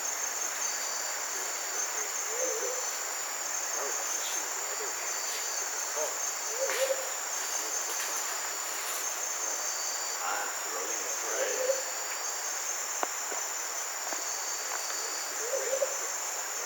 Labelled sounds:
White-faced Cuckoo-Dove (Turacoena manadensis)
- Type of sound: call